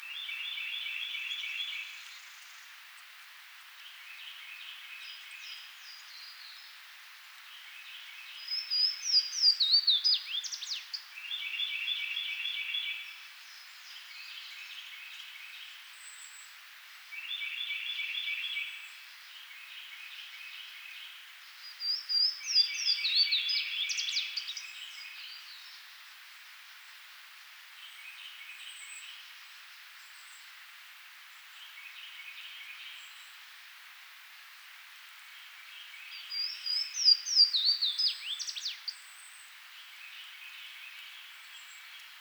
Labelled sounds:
Louisiana Waterthrush (Parkesia motacilla)
- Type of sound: song
- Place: Lake Arrowhead, Page County, Virginia, United States
- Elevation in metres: 340
- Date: 2023-02-28 09:52